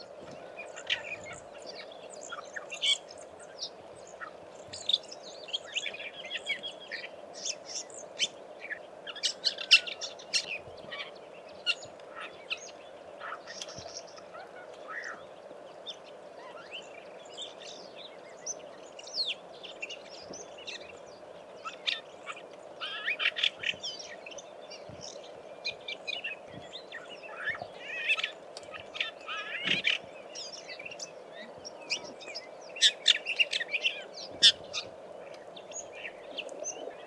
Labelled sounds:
Lesser Grey Shrike (Lanius minor)
- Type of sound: subsong
- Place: Makana Local Municipality (near KwaNdwanyana), Amatole, Eastern Cape, South Africa
- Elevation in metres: 80
- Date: 2022-04-02 12:00